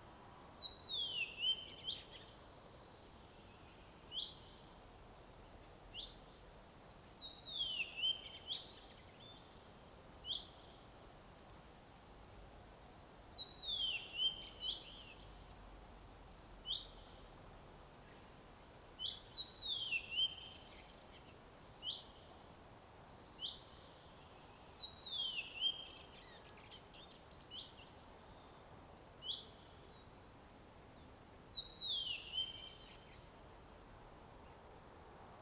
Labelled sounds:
Redwing (Turdus iliacus)
- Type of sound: song